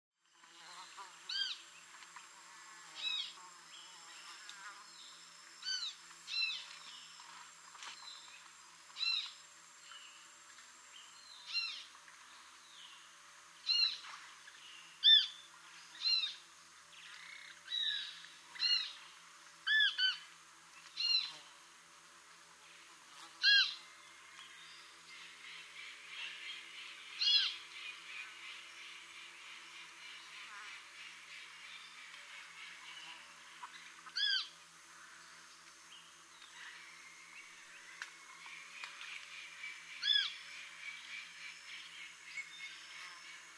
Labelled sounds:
Amazonian Streaked Antwren (Myrmotherula multostriata)
- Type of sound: call
- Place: Matraca trail, Inirida, Guainia, Colombia
- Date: 2021-11-21 11:00